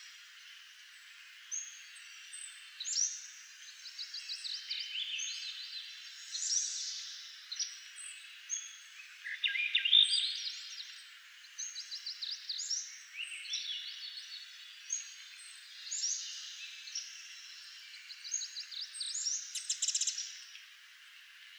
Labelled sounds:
Pacific-slope Flycatcher (Empidonax difficilis)
- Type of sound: song